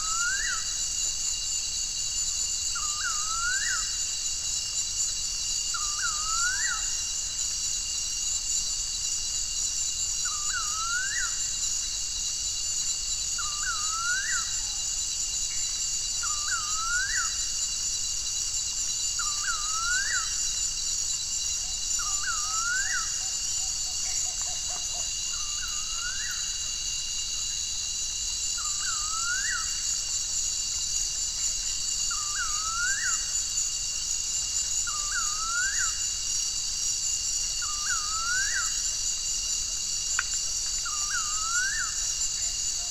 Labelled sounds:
Silky-tailed Nightjar (Antrostomus sericocaudatus)